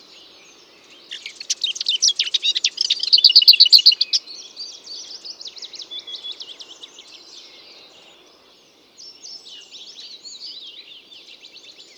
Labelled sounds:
Lesser Whitethroat (Curruca curruca)
- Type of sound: song